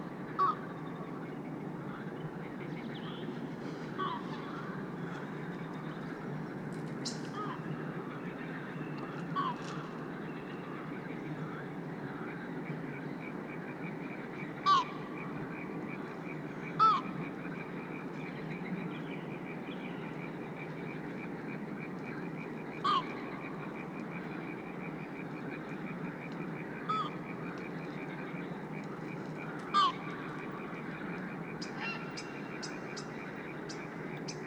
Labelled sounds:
Eurasian Bittern (Botaurus stellaris)
- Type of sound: flight call